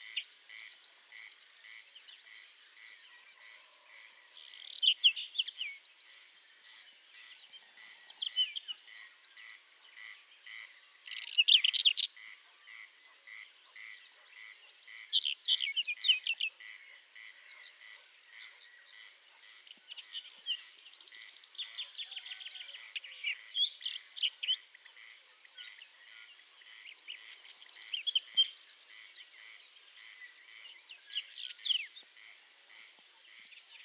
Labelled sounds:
Whinchat (Saxicola rubetra)
- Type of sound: song